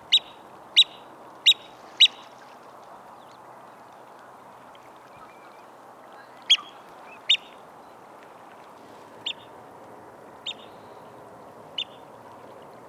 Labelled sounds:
Eurasian Oystercatcher (Haematopus ostralegus)
- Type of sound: call